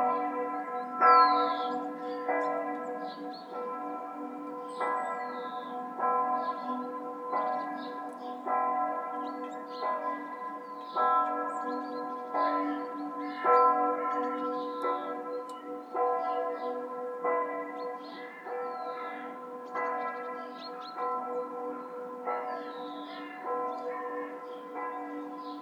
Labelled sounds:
House Sparrow (Passer domesticus)
- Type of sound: call